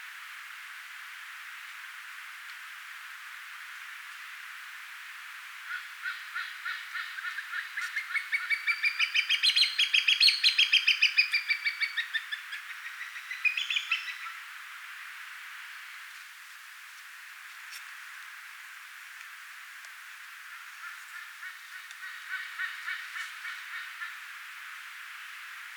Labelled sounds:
Crowned Hornbill (Lophoceros alboterminatus)
- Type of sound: song